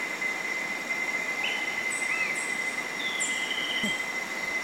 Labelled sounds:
Squirrel Cuckoo (Piaya cayana)
- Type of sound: song
- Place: Kuskawás, La Castilla, Matagalpa, Nicaragua
- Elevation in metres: 900
- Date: 2021-04-15 01:30
- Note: Broadleaf forest edge. At the end you could hear Ramphocaenus melanurus